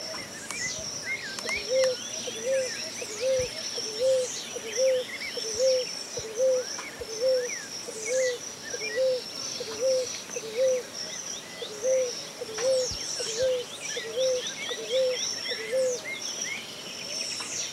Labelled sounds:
Ruddy Ground Dove (Columbina talpacoti)
- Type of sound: ID certainty 100%. (Archiv. tape 152 side A track 16 seq. A)